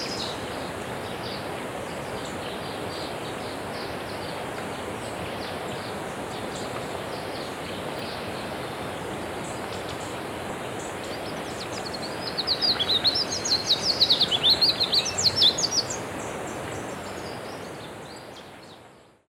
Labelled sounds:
Spectacled Whitestart (Myioborus melanocephalus)
- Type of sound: song